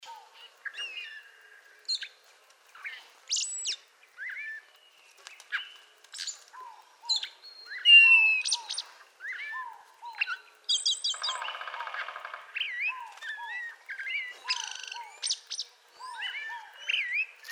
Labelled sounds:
Rufous-backed Thrush (Turdus rufopalliatus)
- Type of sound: call, song
- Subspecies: rufopalliatus
- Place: Cañón Cieneguilla, Alamos, Sonora, MX, Mexico
- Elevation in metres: 400
- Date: 2018-05-14 06:42